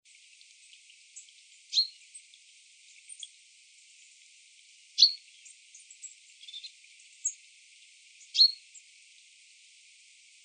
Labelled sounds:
Common Chaffinch (Fringilla coelebs)
- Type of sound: call
- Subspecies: gengleri
- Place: Druridge Pools, Northumberland, United Kingdom
- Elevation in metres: 2
- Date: 2010-11-24 14:00